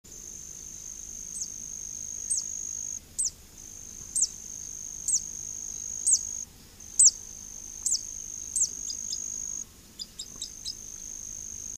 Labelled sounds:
Zitting Cisticola (Cisticola juncidis)
- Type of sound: call, song
- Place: brazo del este, sevilla, andalucía, Spain
- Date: 2016-08-13